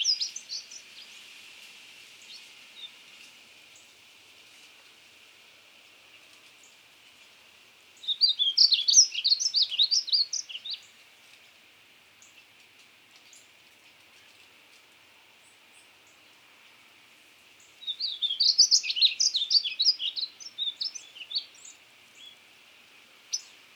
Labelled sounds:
Painted Bunting (Passerina ciris)